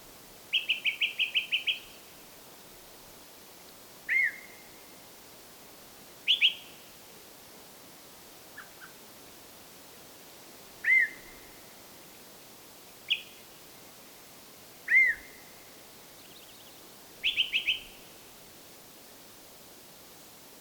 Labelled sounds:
Yellow-breasted Chat (Icteria virens)